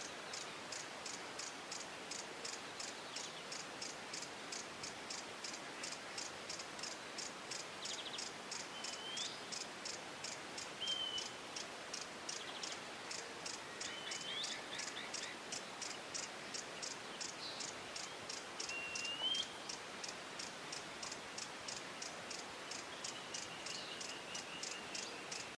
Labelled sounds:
Amazilia Hummingbird (Amazilis amazilia)